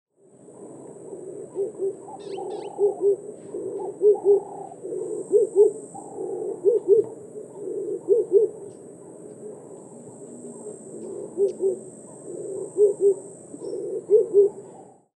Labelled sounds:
Red-eyed Dove (Streptopelia semitorquata)
- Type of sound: alternative song
- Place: Okavango river area, Rundu, Namibia
- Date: 2016-11-17 9:00